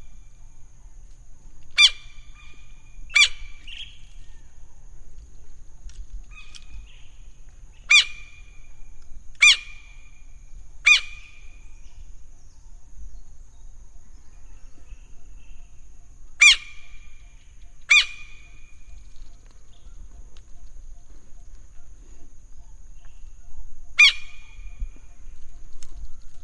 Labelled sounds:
White-bellied Woodpecker (Dryocopus javensis)
- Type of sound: call